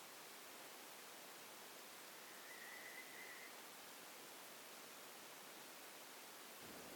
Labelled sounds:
Western Barn Owl (Tyto alba)
- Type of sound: flight call
- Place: Great Britain (near Mulbarton), Norfolk, England, United Kingdom
- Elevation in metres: 40
- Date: 2021-09-27 01:00